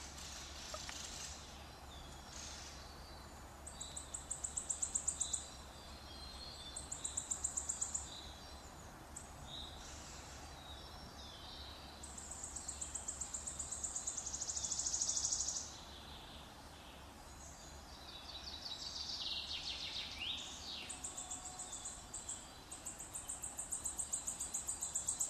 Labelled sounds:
Wood Warbler (Phylloscopus sibilatrix)